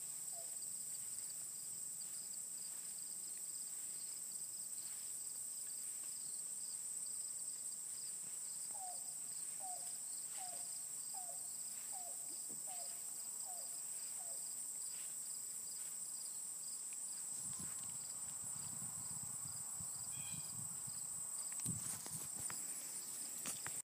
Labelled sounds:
Yellow-billed Cuckoo (Coccyzus americanus)
- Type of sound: call